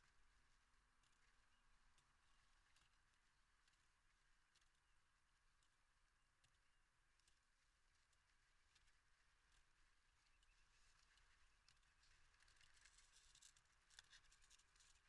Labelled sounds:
Audubon's Warbler (Setophaga auduboni)
- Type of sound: call